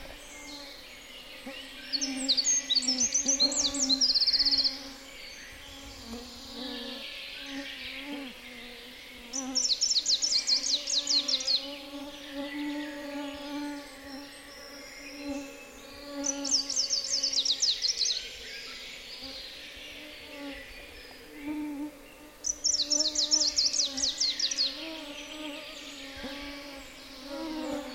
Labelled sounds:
Greenish Warbler (Phylloscopus trochiloides)
- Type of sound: song